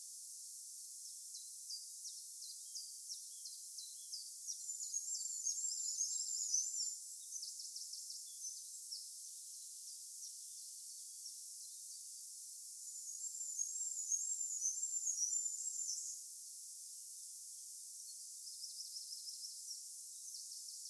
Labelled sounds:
Goldcrest (Regulus regulus)
- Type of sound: song